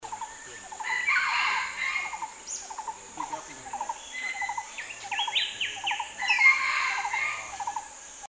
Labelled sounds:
Red Junglefowl (Gallus gallus)
- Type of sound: song
- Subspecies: spadiceus
- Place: Kaeng Krachen National Park, Khao Pakarang, KM 7-12, Phetchaburi, Thailand
- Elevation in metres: 300
- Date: 2012-01-23
- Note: Next to the road from under a fruiting tree, not seen